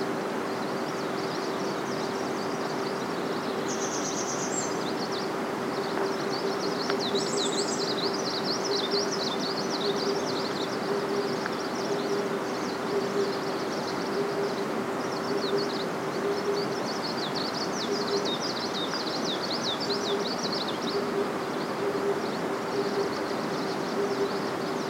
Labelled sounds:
Oriental Cuckoo (Cuculus optatus)
- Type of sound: song